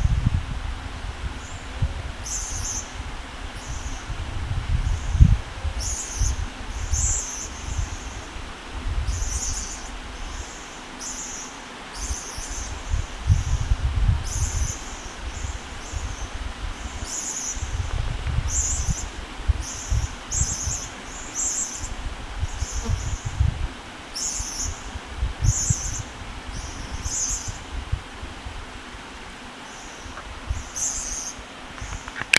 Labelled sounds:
Ultramarine Lorikeet (Vini ultramarina)